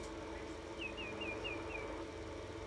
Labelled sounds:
Common Greenshank (Tringa nebularia)
- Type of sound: flight call
- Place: St. Mary's Island, Northumberland, United Kingdom
- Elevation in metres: 5
- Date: 2019-09-09 07:30